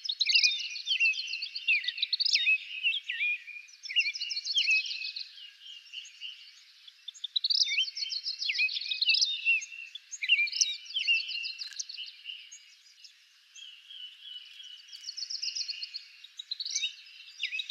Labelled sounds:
Summer Tanager (Piranga rubra)
- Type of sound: dawn song